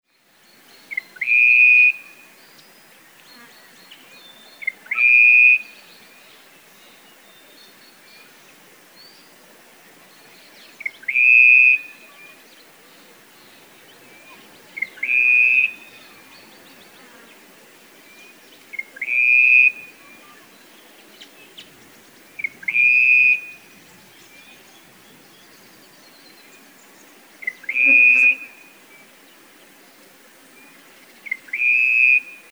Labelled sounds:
Brubru (Nilaus afer)
- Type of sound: song
- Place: Bushwillow Estate, Vaalkop Dam Nature Reserve, near Beestekraal, North West, South Africa
- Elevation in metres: 1000
- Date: 2015-12-26 15:00
- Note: Singing/calling while moving through the canopy of a high Acacia tree in dry, mixed Combretum-dominated woodland